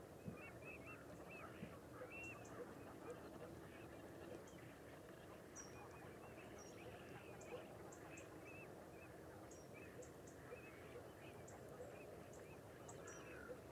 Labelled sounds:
Eurasian Teal (Anas crecca)
- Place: Breuil-Magné, Charente-Maritime, Nouvelle-Aquitaine, France
- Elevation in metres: 0
- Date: 2020-12-09 10:00